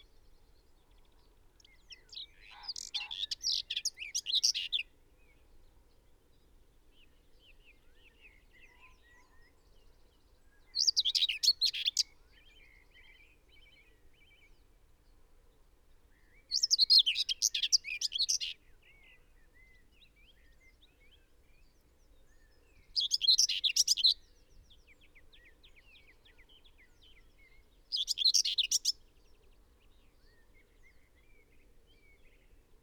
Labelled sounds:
Common Whitethroat (Curruca communis)
- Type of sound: song